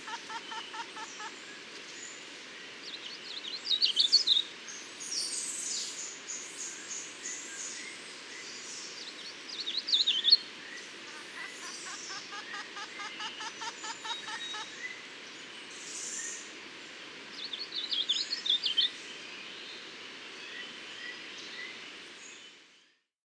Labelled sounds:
Brown-capped Vireo (Vireo leucophrys)